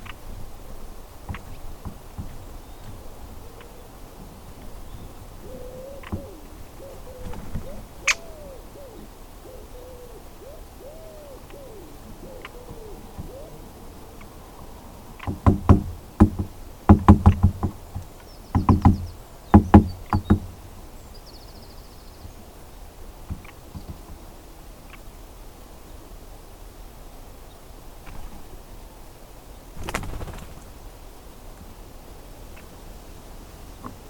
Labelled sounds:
Great Spotted Woodpecker (Dendrocopos major)
- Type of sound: call